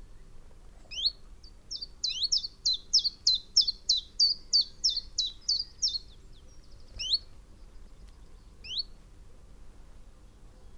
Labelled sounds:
Common Chiffchaff (Phylloscopus collybita)